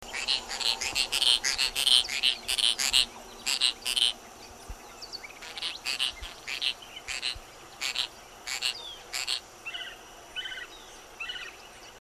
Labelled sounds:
Masked Tityra (Tityra semifasciata)
- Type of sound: song
- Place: Rancho Naturalista, Costa Rica
- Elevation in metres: 900
- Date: 2004-03-07